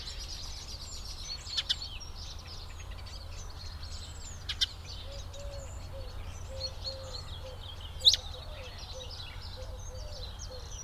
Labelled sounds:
Eurasian Tree Sparrow (Passer montanus)
- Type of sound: call, flight call
- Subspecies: montanus
- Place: Ryedale District (near Helperthorpe), North Yorkshire, England, United Kingdom
- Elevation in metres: 80
- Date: 2019-02-10 07:39